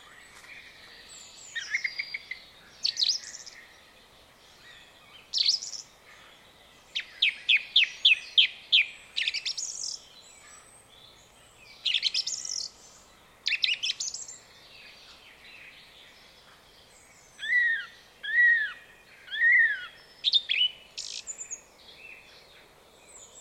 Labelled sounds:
Song Thrush (Turdus philomelos)
- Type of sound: song